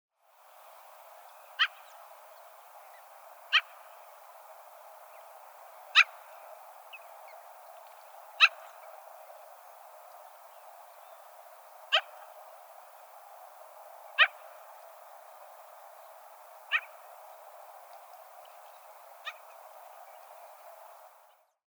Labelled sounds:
Black Skimmer (Rynchops niger)
- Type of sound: flight call
- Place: Fiesta Island, San Diego, California, United States
- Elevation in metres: 0
- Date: 2012-11-25 09:21
- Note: around 1/2 dozen birds, called shortly after takeoff